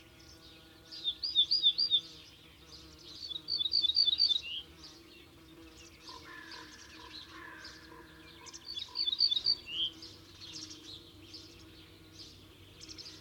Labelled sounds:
Ortolan Bunting (Emberiza hortulana)
- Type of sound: song